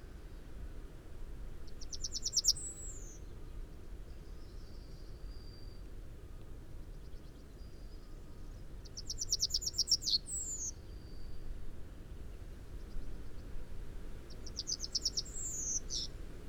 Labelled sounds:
Yellowhammer (Emberiza citrinella)
- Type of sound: song